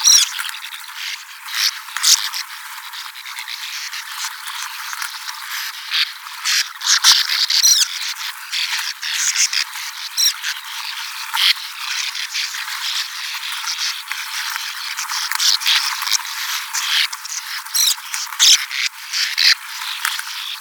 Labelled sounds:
Pale Martin (Riparia diluta)
- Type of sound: alarm call